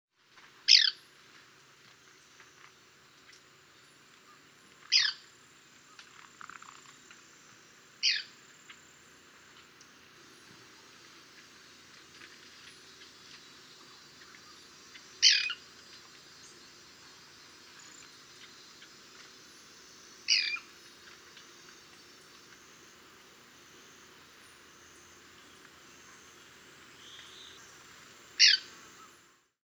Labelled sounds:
White-bearded Manakin (Manacus manacus)
- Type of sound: call
- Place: Colakreek, Para, Suriname
- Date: 2014-03-22 10:30